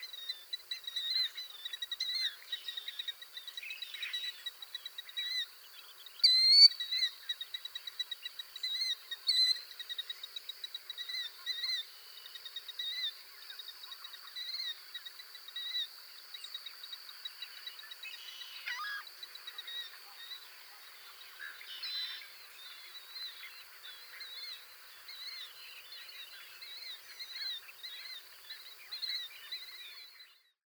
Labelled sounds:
Killdeer (Charadrius vociferus)
- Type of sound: flight call